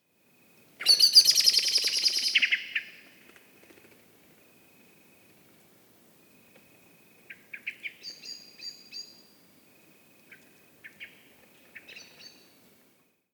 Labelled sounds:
Common Blackbird (Turdus merula)
- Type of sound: alarm call
- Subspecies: merula
- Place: Sierra de las Nieves (near Ojén), Málaga, Andalusia, Spain
- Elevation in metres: 850
- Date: 2014-06-09 22:30